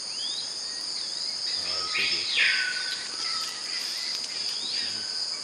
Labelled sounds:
Rufous-necked Puffbird (Malacoptila rufa)
- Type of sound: call
- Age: adult
- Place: Linha C-1, Porto Velho-Humaità road, Rondônia, Brazil
- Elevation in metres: 90
- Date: 2023-08-06 16:28
- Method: in the hand